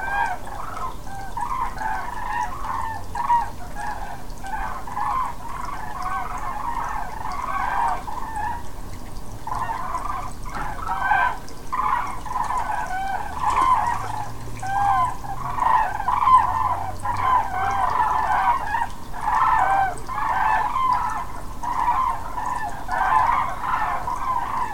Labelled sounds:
Common Crane (Grus grus)